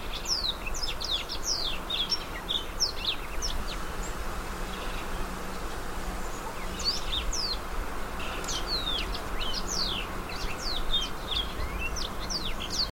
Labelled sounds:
Black-throated Canary (Crithagra atrogularis)
- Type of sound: song